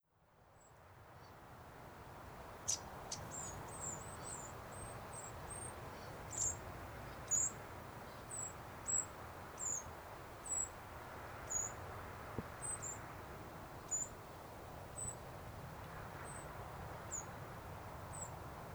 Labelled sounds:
Cetti's Warbler (Cettia cetti)
- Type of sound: begging call
- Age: juvenile
- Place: Sentina Natural Regional Reserve, San Benedetto del Tronto, AP, Italy
- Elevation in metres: 0
- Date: 2020-08-05 16:30
- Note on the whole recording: Two youngster just fledged begging among reeds